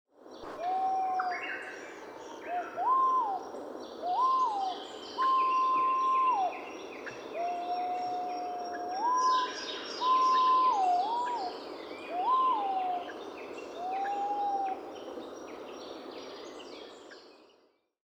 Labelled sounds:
White-bellied Green Pigeon (Treron sieboldii)
- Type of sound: song
- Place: Karuizawa forest, Nagano Prefecture, Japan
- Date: 2015-05-18 7:00